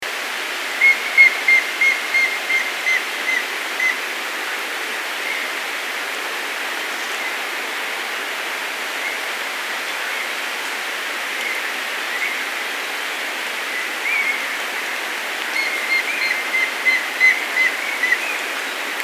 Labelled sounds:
Grey-headed Woodpecker (Picus canus)
- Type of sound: song
- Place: near Jianning Sanming, Fujian China, China
- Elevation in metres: 850
- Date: 2016-05-09 16:00